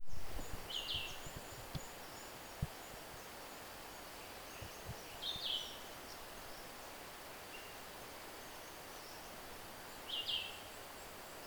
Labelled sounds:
Chivi Vireo (Vireo chivi)
- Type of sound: song
- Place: REBIO TInguá, Tinguá, Nova Iguaçu, Rio de Janeiro, Brazil
- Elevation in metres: 149
- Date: 2020-11-07 06:28